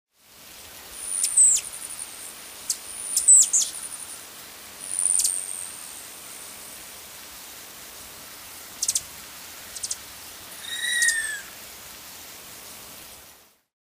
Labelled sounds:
Allen's Hummingbird (Selasphorus sasin)
- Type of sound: flight call, flight display
- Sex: male
- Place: Scorpion Canyon, Santa Cruz Island, CA, United States
- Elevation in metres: 50
- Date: 2017-01-31 10:44